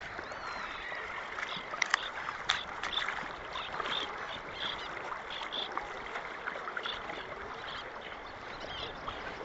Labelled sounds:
White-winged Tern (Chlidonias leucopterus)
- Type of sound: flight call
- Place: Alatyr, Russian Federation
- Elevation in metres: 80
- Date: 2013-06-08 04:00